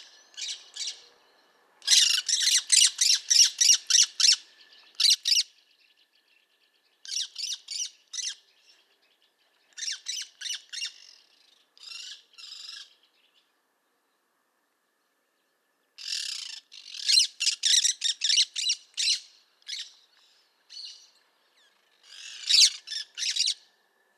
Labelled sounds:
Cliff Parakeet (Myiopsitta luchsi)
- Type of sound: call